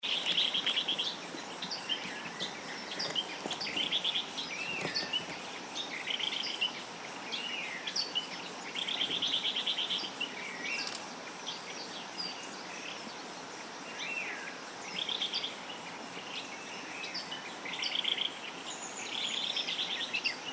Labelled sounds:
Crested Finchbill (Spizixos canifrons)
- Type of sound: call
- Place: Khonoma, Nagaland, India
- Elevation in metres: 1000
- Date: 2018-11-05 08:30
- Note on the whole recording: There were other species along with these birds